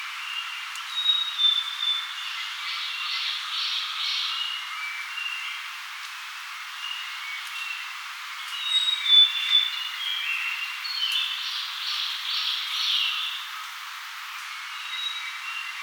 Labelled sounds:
Swynnerton's Robin (Swynnertonia swynnertoni)